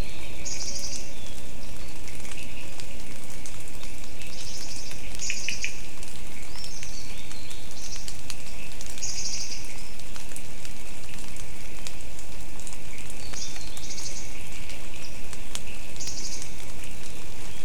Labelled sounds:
Black-and-orange Flycatcher (Ficedula nigrorufa)
- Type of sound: call